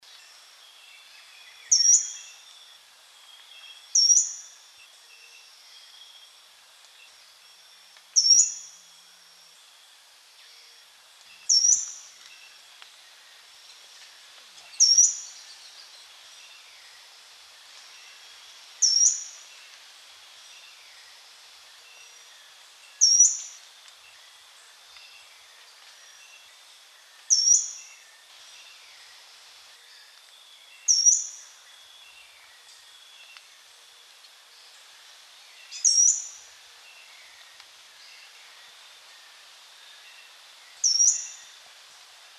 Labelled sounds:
Ochre-lored Flatbill (Tolmomyias flaviventris)
- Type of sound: call
- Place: Fazenda Recanto, Chã Preta, Alagoas, Brazil
- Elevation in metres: 480
- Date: 2004-03-20 6:19
- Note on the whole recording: DCB 469-28d